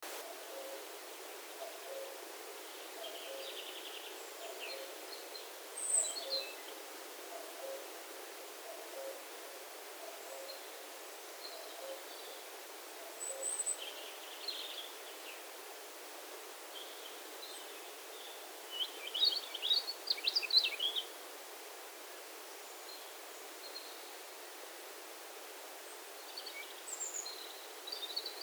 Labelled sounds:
European Robin (Erithacus rubecula)
- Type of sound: song
- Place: Siebentischwald, Augsburg, Bavarian Swabia, Bavaria -weLAGERÄ-kl.tan2, Germany
- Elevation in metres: 500
- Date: 2016-05-10 20:30
- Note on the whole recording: "subsong & song" -- in mixed forest -- sound was trapped -- belongs to European Robin XC349512